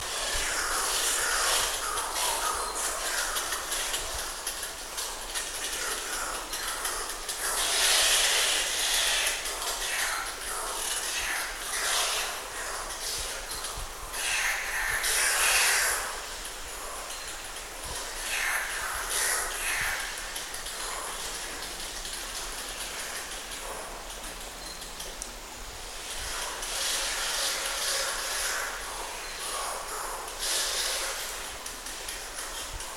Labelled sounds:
Oilbird (Steatornis caripensis)
- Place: Río Claro Reserve. Argelia. Antioquia, Colombia
- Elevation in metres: 520
- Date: 2008-10-16 16:30